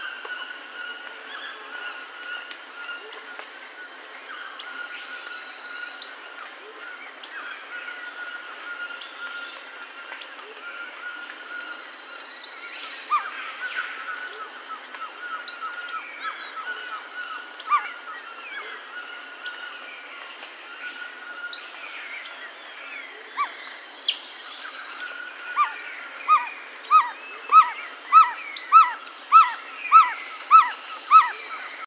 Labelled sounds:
Amazonian Trogon (Trogon ramonianus)
- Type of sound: song